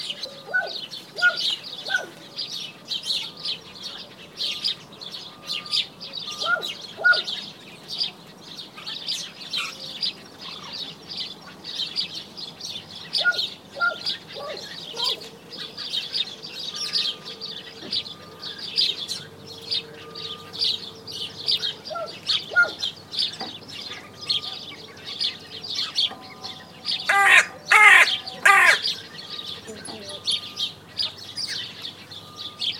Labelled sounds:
Hooded Crow (Corvus cornix)
- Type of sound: call
- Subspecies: pallescens
- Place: Har Hanegev Hatzfoni (near Yeruham), Be'er Sheva, South District, Israel
- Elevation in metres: 460
- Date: 2018-03-19 07:30
- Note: Two different calls, the first of which the low, deep somewhat frog-like call was completely unfamiliar to me; given from atop a small palm tree, but context unknown